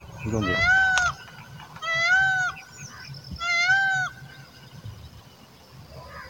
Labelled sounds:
Indian Peafowl (Pavo cristatus)
- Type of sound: song
- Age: adult
- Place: Peringassery, Theni, Tamil Nadu, India
- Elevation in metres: 380
- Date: 2021-04-10 07:00